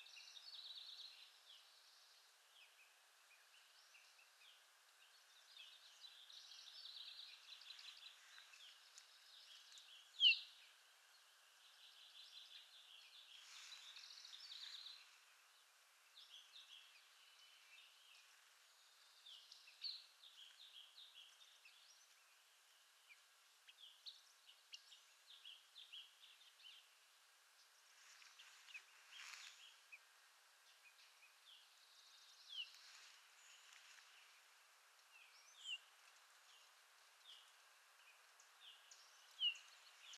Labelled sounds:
Olive Warbler (Peucedramus taeniatus)